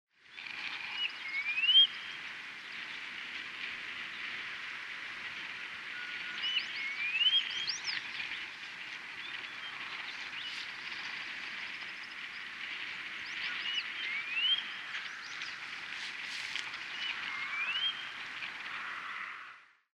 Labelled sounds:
Pacific Golden Plover (Pluvialis fulva)
- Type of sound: song
- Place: Nome, Nome, Alaska, United States
- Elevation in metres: 10
- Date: 2016-05-30 14:00